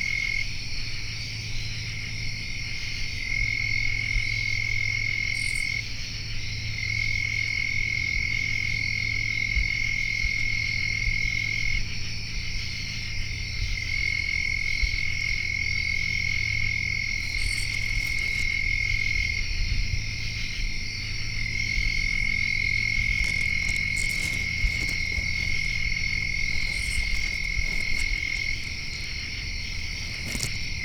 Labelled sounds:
Davis's Tree Cricket (Oecanthus exclamationis)
- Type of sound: calling song